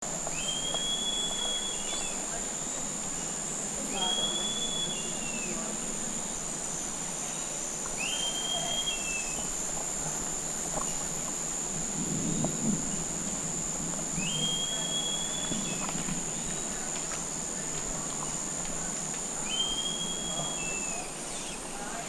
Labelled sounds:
Grey-lined Hawk (Buteo nitidus)
- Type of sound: song
- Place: Cujubim, Rondônia, Brazil
- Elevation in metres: 110
- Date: 2014-11-09 06:00
- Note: FCF01128 - Fonoteca Casa da Floresta